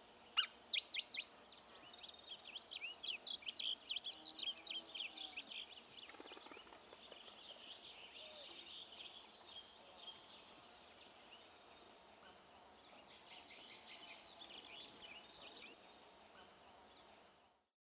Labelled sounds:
Canyon Towhee (Melozone fusca)
- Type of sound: song